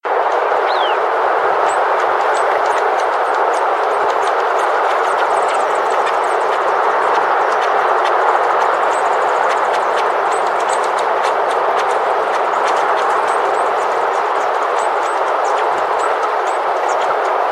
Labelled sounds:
Dark-eyed Junco (Junco hyemalis)
- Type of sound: call
- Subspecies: caniceps
- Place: Heber, Navajo County, Arizona, United States
- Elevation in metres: 2000
- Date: 2015-02-04 12:30
- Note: Squabble between 'caniceps' and 'dorsalis' juncos. Amplification, low and high-pass filters used in Audacity